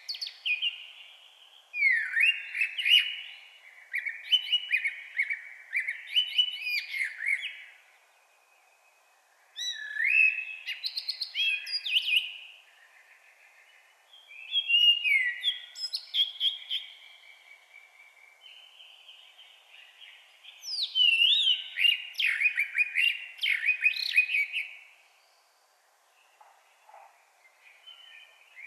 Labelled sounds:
Chinese Blackbird (Turdus mandarinus)